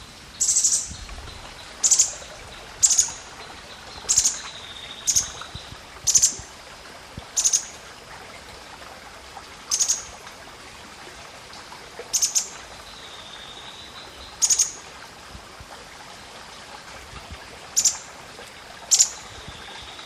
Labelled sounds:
Sharp-tailed Streamcreeper (Lochmias nematura)
- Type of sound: CALL
- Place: Brusque - Santa Catarina State, Brazil
- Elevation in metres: 40
- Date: 2011-09-23 9:00